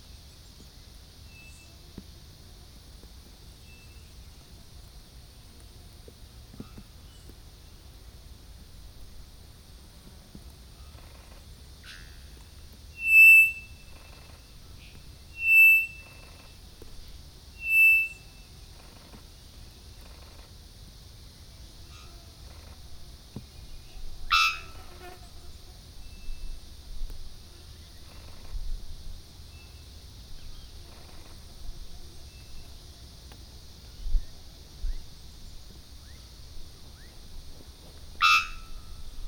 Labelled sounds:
Three-wattled Bellbird (Procnias tricarunculatus)
- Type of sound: song